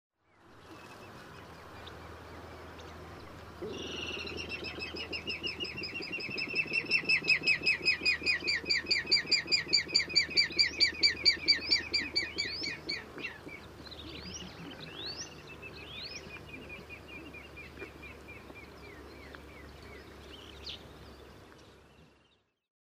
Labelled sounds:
African Rail (Rallus caerulescens)
- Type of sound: song
- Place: Wakkerstroom area, Kwazulu-Natal, South Africa
- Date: 2014-11-06 11:00